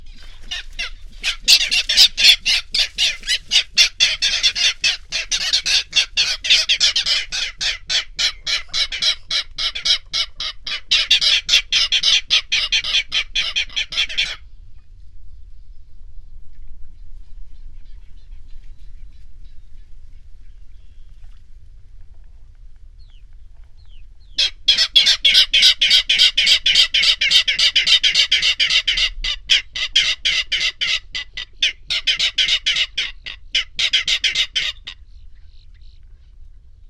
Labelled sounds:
King Rail (Rallus elegans)
- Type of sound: grunt duet
- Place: Anahuac National Wildlife Refuge, Texas, United States
- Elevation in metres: 1
- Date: 2008-03-24 18:30